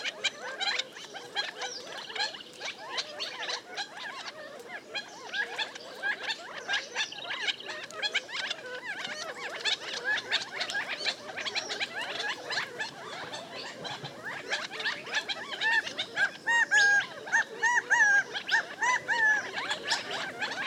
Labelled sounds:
Gambel's Quail (Callipepla gambelii)